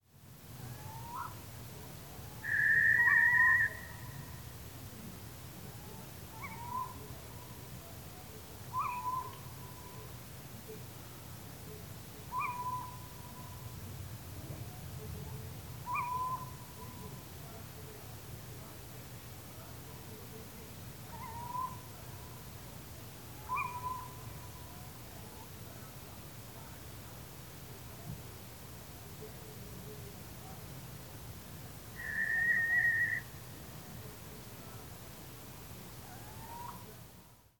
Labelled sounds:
Western Barn Owl (Tyto alba)
- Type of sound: song
- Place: Acquapendente, Italy
- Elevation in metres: 400
- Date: 2024-03-22 23:21